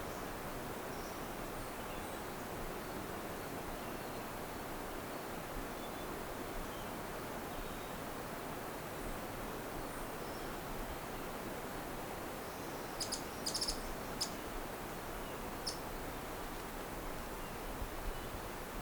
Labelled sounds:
Variegated Bristle Tyrant (Pogonotriccus poecilotis)
- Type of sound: call